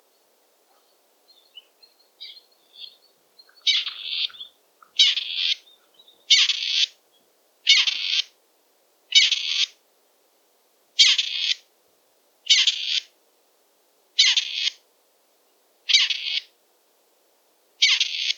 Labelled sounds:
Grey Partridge (Perdix perdix)
- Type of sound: song
- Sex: male
- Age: adult
- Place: Spøttrup, Skive Municipality, Central Denmark Region, Denmark
- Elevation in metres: 0
- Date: 2021-06-05 23:21